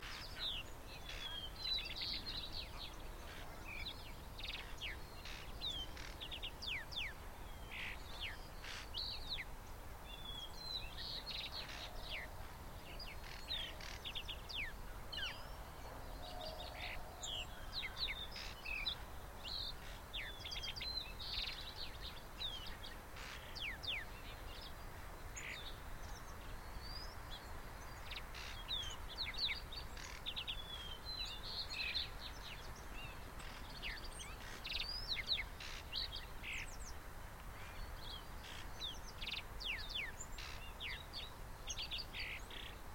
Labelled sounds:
Lark Sparrow (Chondestes grammacus)
- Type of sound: song
- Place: Peck Road Water Conservation Area, El Monte, Los Angeles County, California, United States
- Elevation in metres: 100
- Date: 2015-10-25 13:35
- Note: Recorded while the bird was singing from low branches in a tree. Location is a suburban park with ponds. Equipment: Olympus LS-10S and a Sennheiser MKE-400 microphone. Modifications to the file: cropped